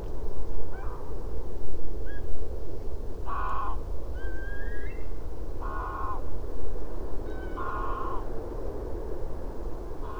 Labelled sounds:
Greylag Goose (Anser anser)
- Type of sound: call